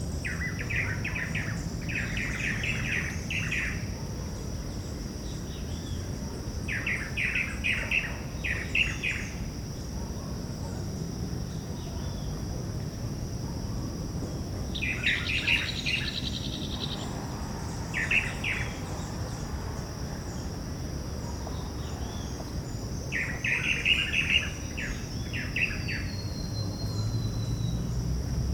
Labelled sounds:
Blue Manakin (Chiroxiphia caudata)